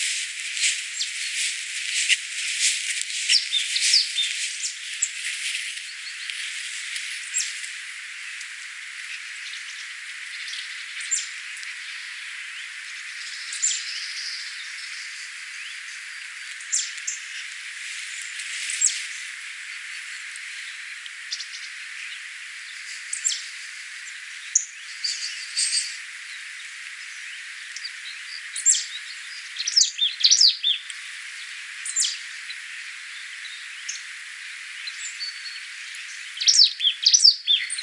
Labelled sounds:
Marsh Tit (Poecile palustris)
- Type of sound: call
- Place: Augsburg, Haunstetten-Ost, awo-heim, Germany
- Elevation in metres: 500
- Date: 2015-12-19 10:00